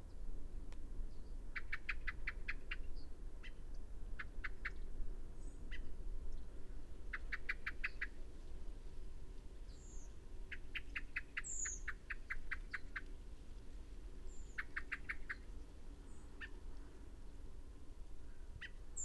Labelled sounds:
Common Blackbird (Turdus merula)
- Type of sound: call